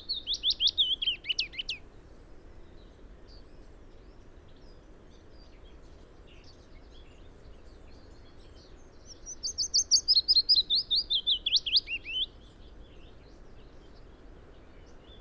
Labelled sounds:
Willow Warbler (Phylloscopus trochilus)
- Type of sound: song